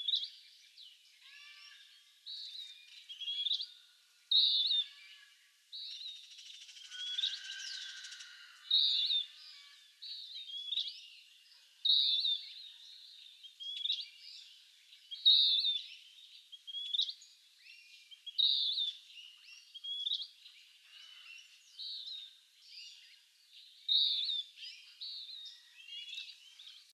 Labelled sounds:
Western Wood Pewee (Contopus sordidulus)